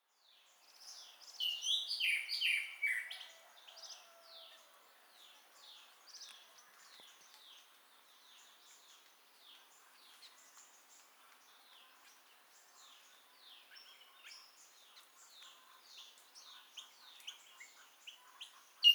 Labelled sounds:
Lesser Racket-tailed Drongo (Dicrurus remifer)
- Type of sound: song
- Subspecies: tectirostris
- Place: Phou Phanang (Tun Wealth), Vientiane Prefecture, Laos
- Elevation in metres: 180
- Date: 2021-02-08 07:45